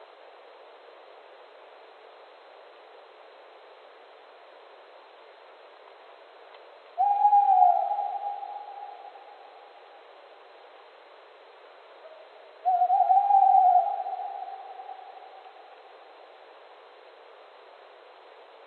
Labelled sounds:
Tawny Owl (Strix aluco)
- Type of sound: song